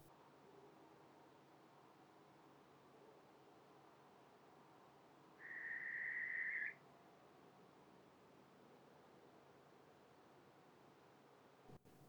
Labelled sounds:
Western Barn Owl (Tyto alba)
- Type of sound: flight call
- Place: Arnhem, Arnhem, Gelderland, Netherlands
- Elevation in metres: 10
- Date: 2017-08-25 02:16